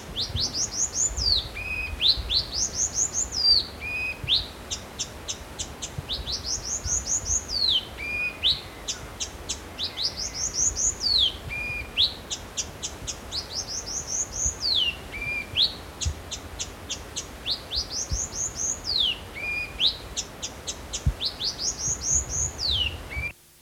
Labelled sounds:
Black-breasted Boatbill (Machaerirhynchus nigripectus)
- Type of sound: song